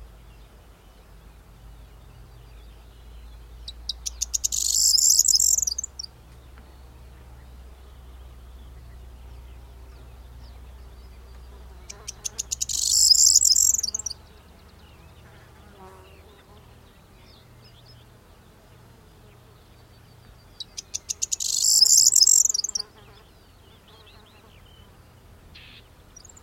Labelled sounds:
Corn Bunting (Emberiza calandra)
- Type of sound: song